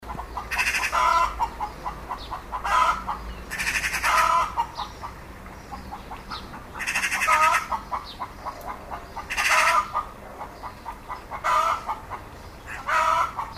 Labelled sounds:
Eurasian Magpie (Pica pica)
- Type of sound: call, rattling call
- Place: Lampertheim, Hessen, Germany
- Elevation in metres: 90
- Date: 2010-07-22